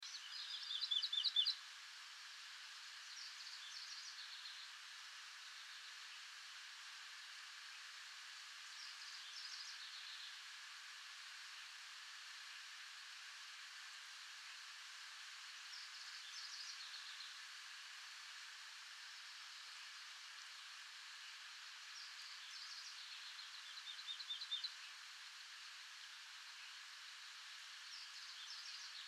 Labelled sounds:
Painted Whitestart (Myioborus pictus)
- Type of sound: song
- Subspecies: pictus
- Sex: male
- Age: adult
- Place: Upper Eagle Creek, Greenlee County, Arizona, United States
- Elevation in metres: 1600
- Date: 2020-05-27 10:17
- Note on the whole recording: a rather uniform, titmouse-like song from 10 m up in lower branches of a sycamore; different from the one recorded earlier